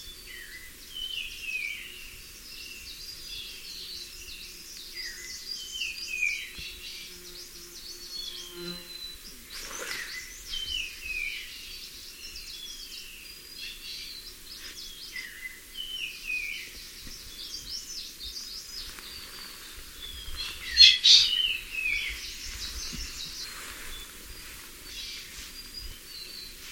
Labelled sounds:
Golden Pheasant (Chrysolophus pictus)
- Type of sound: call